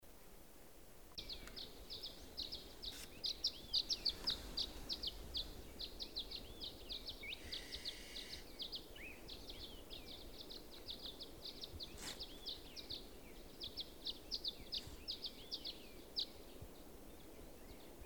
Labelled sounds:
Violet-green Swallow (Tachycineta thalassina)
- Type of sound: call, dawn song
- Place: Observatorio area, Sierra San Pedro Martir, Baja California, Mexico
- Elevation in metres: 2400
- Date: 2001-06-16